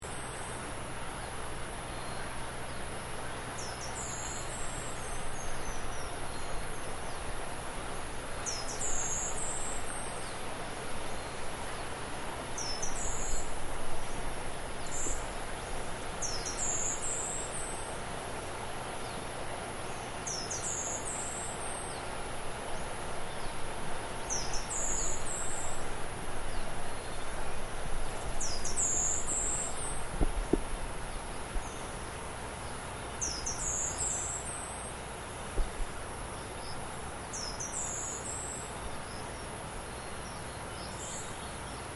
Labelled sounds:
Orange-billed Sparrow (Arremon aurantiirostris)
- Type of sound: song
- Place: Cabanas Copalinga, Zamora, Zamora-Chinchipe, Ecuador
- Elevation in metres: 1000
- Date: 2011-05-04 06:05
- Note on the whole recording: Singing from a dense thicket in a ravine near the comedor on the lodge grounds